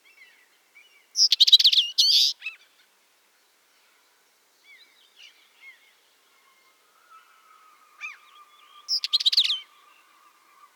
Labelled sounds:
Northern Wheatear (Oenanthe oenanthe)
- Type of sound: song